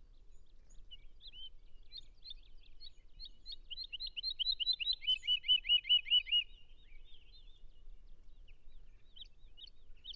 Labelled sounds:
Woodlark (Lullula arborea)
- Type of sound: song